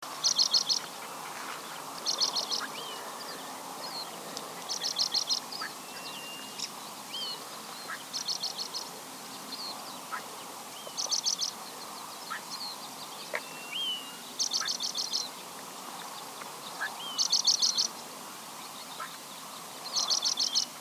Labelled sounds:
African Pipit (Anthus cinnamomeus)
- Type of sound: song
- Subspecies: rufuloides
- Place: Benfontijn Gamereserve, Lejweleputswa, Free State, South Africa
- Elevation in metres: 1200
- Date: 2013-02-04